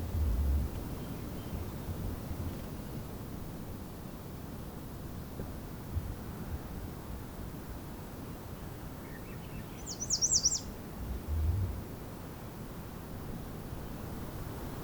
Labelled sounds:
American Redstart (Setophaga ruticilla)
- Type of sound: song